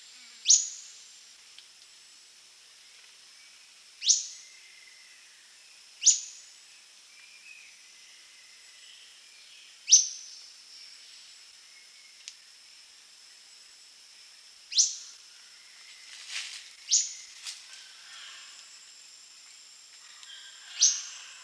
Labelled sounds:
Plain Xenops (Xenops minutus)
- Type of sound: call